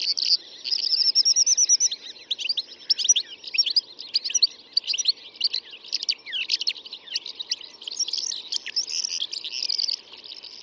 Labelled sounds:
Calandra Lark (Melanocorypha calandra)